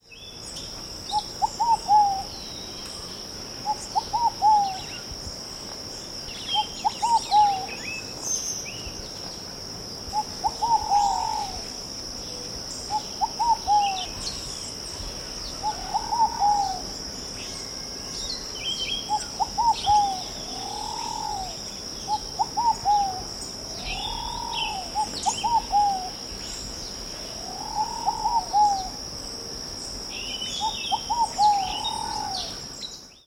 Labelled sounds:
Ruddy Pigeon (Patagioenas subvinacea)
- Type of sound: call, song
- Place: Azulita area Merida, Venezuela
- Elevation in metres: 2500
- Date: 2013-01-17 00:00